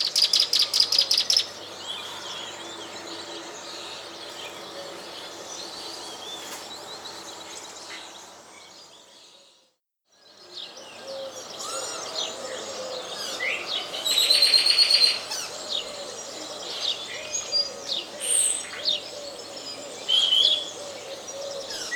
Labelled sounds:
Spotless Starling (Sturnus unicolor)
- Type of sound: song